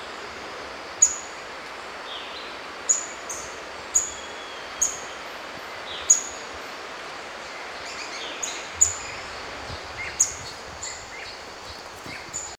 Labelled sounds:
White-browed Foliage-gleaner (Anabacerthia amaurotis)
- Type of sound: call